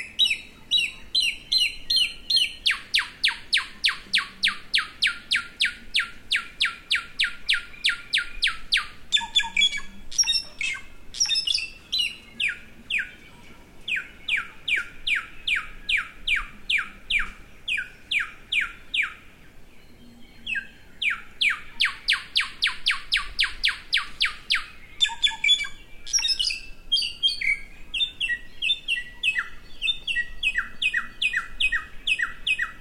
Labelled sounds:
Bare-throated Whistler (Pachycephala nudigula)
- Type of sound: song